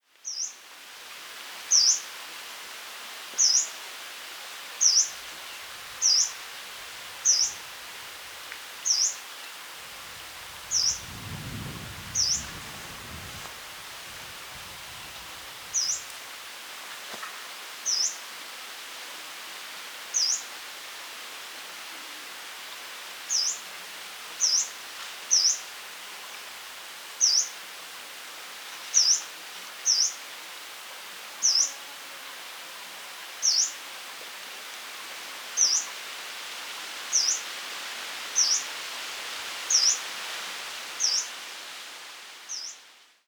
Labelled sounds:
Yellow-browed Warbler (Phylloscopus inornatus)
- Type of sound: call
- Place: Huay Laeng Royal Project, Wiang Kaen District, Chiang Rai, Thailand
- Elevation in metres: 1000
- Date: 2023-01-14 12:48